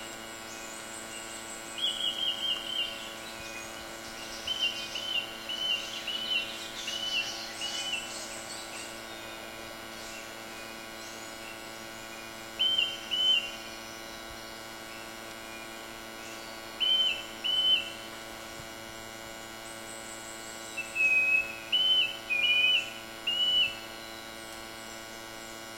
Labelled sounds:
White-eared Tailorbird (Orthotomus cinereiceps)
- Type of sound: song